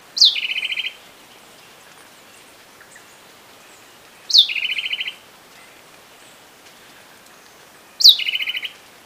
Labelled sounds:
Jamaican Vireo (Vireo modestus)
- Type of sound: song
- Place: Burnt Hil, Trelawny, Jamaica
- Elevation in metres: 550
- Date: 2010-04-16 07:57